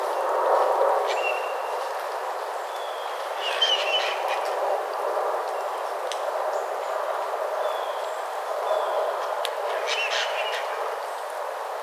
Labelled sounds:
Mallard (Anas platyrhynchos)
- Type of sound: call
- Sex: male
- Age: adult
- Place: Lenape Park (near Cranford), Union County, New Jersey, United States
- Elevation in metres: 20
- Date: 2019-12-14 07:00